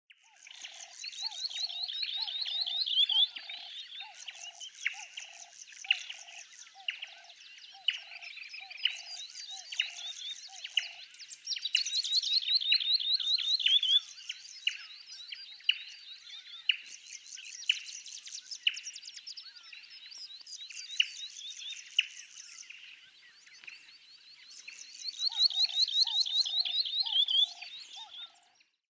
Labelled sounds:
Northern Grosbeak-Canary (Crithagra donaldsoni)
- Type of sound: song
- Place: South of Yabello, Ethiopia
- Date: 2015-12-15 8:30